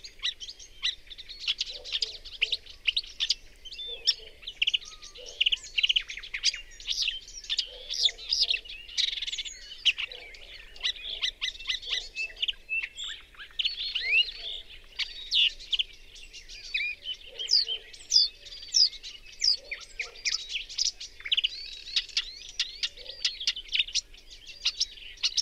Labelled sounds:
Marsh Warbler (Acrocephalus palustris)
- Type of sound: song